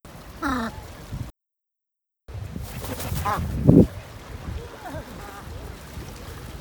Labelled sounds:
American White Ibis (Eudocimus albus)
- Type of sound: alarm call, call, flight call
- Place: Key Largo, Monroe County, Florida, United States
- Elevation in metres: 0
- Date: 2022-01-12 10:00
- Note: A small group were very tame and approached us closely. One gave calls as they flew off